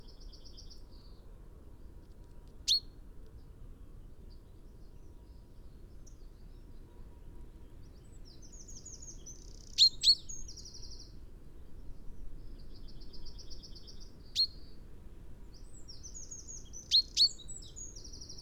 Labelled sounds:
Common Chaffinch (Fringilla coelebs)
- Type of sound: call, song
- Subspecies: coelebs
- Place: Ryedale District, (near Helperthorpe), North Yorkshire, England, United Kingdom
- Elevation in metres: 80
- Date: 2019-03-11 06:37